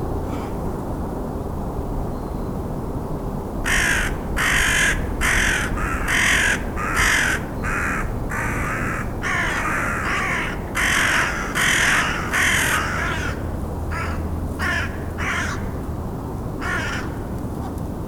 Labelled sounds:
Hooded Crow (Corvus cornix)